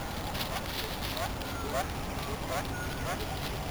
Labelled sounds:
Black-breasted Buttonquail (Turnix melanogaster)
- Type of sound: call
- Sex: female, male
- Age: adult
- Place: Dayboro, Moreton Bay Region, Queensland, Australia
- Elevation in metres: 60
- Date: 2023-06-25 06:30
- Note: Soft contact-calls extracted from trailcam footage